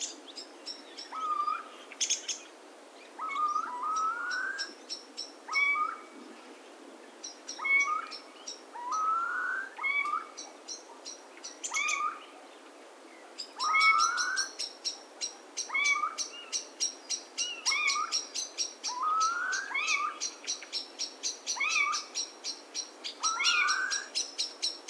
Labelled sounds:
Little Owl (Athene noctua)
- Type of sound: call